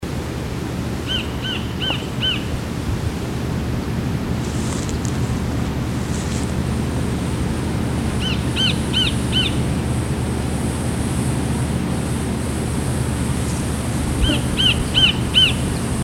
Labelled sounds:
Melanesian Kingfisher (Todiramphus tristrami)
- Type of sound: song
- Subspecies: alberti
- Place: 2 km N Gizo, Ghizo, Western Province, Solomon Islands
- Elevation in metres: 43
- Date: 2006-12-19 09:55
- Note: Id? Tape ref. A 489-494